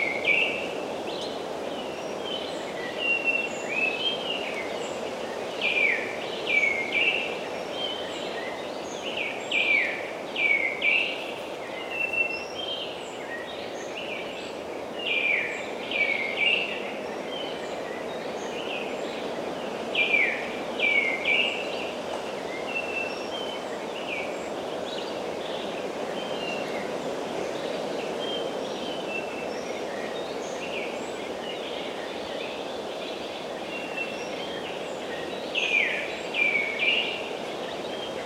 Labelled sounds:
African Emerald Cuckoo (Chrysococcyx cupreus)
- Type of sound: song